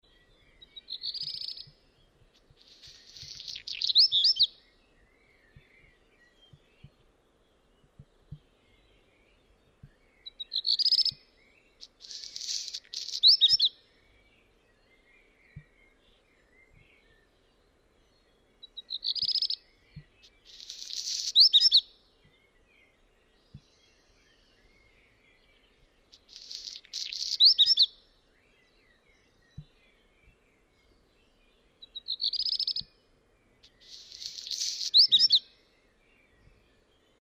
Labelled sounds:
Black Redstart (Phoenicurus ochruros)
- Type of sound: song
- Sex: male
- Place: San Marcello Pistoiese (near Limestre), Provincia di Pistoia, Toscana, Italy
- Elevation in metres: 650
- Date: 2016-04-25 06:30